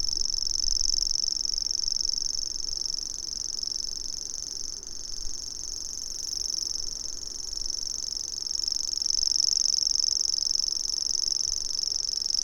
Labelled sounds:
Common Grasshopper Warbler (Locustella naevia)
- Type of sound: song